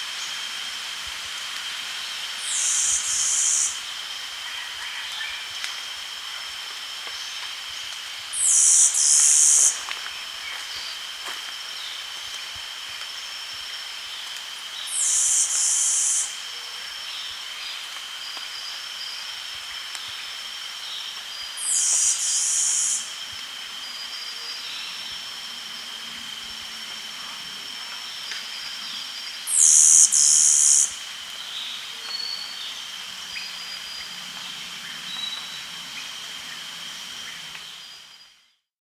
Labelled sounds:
Orange-billed Sparrow (Arremon aurantiirostris)
- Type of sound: call